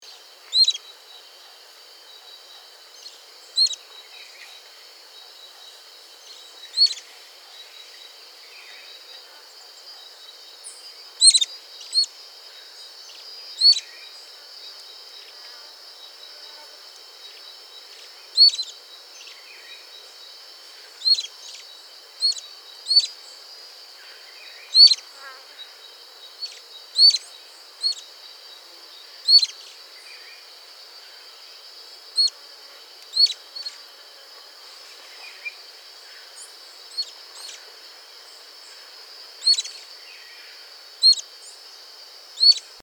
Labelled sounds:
White-browed Purpletuft (Iodopleura isabellae)
- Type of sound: call
- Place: Cristalino Jungle Lodge, MT, Brazil
- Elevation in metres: 250
- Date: 2009-10-04 10:00